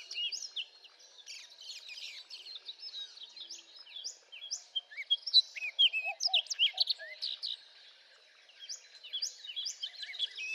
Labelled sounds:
Orchard Oriole (Icterus spurius)
- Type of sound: song